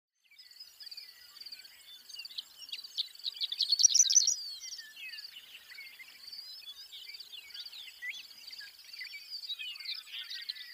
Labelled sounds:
Horned Lark (Eremophila alpestris)
- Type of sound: song
- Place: Grand River NG (near Lodgepole), Perkins County, South Dakota, United States
- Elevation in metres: 800
- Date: 2015-05-26 20:31
- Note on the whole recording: landed on a fence in front of me and I recorded the whole song after sunset